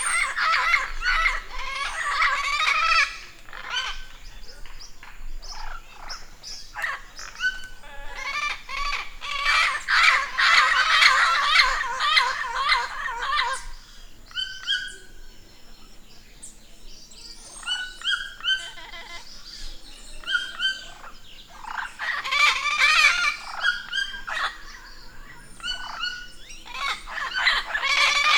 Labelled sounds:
Yellow-crowned Amazon (Amazona ochrocephala)
- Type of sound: song